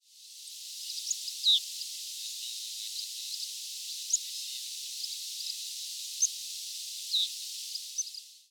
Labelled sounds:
Common Reed Bunting (Emberiza schoeniclus)
- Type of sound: flight call
- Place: Lège-Cap-Ferret, Gironde, Nouvelle-Aquitaine, France
- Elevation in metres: 10
- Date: 2020-11-01 08:00